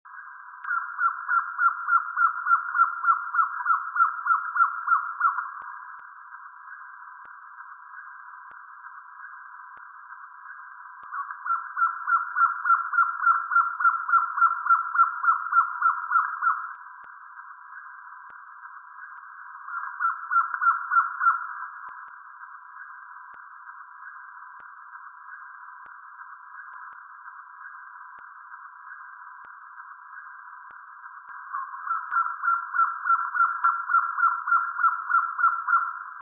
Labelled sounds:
Gartered Trogon (Trogon caligatus)
- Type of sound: song
- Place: Logger Trail, Chan Chich, Belize
- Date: 2000-03-24